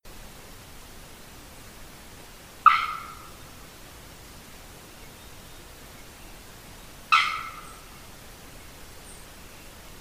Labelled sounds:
Bearded Bellbird (Procnias averano)
- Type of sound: song
- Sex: male
- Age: adult
- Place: Barbalha, Ceará, Brazil
- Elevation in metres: 900
- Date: 2021-03-24 08:30